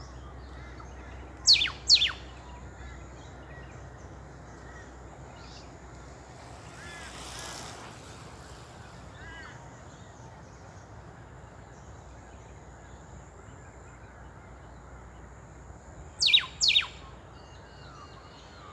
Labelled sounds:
Eastern Whipbird (Psophodes olivaceus)
- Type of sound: song
- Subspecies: olivaceus
- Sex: female
- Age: adult
- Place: Aspley, Brisbane City, Queensland, Australia
- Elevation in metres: 30
- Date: 2020-03-30 06:43
- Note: (seemingly) lone female singing